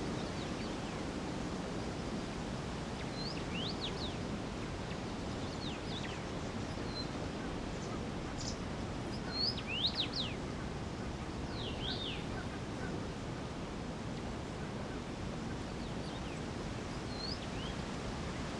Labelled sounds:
Common Rosefinch (Carpodacus erythrinus)